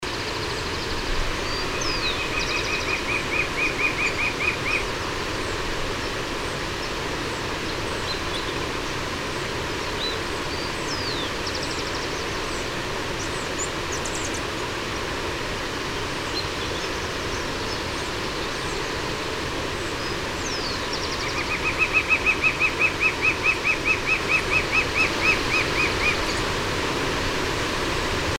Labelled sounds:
Koepcke's Screech Owl (Megascops koepckeae)
- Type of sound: song
- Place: Acobamba 11°46'S - 74°47'W, Huancayo, Peru
- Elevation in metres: 2318
- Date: 2007-05-25 6:20